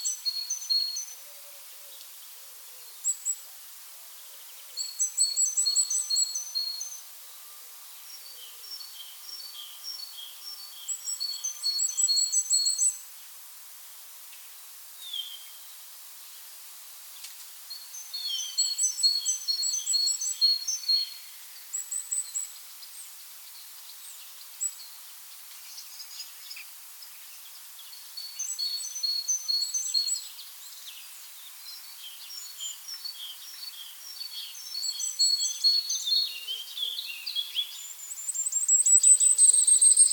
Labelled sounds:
Common Firecrest (Regulus ignicapilla)